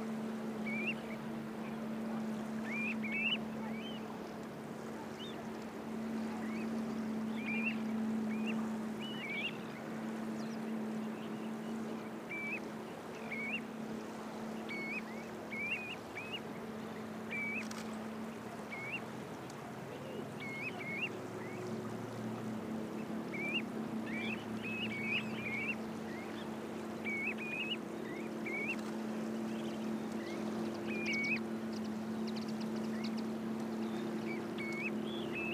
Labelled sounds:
Common Ringed Plover (Charadrius hiaticula)